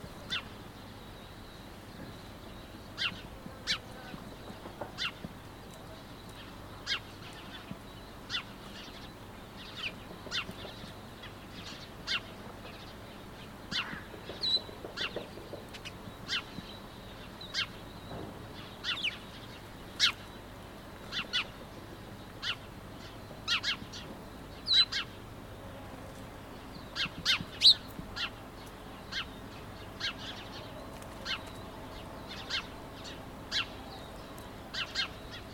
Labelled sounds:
House Sparrow (Passer domesticus)
- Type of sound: call
- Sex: female, male
- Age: adult
- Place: Dhofar Governorate, Oman
- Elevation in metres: 160
- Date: 2023-10-28 13:00
- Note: Uncommon call of males (0:14) around the gas station and the motel. +6dB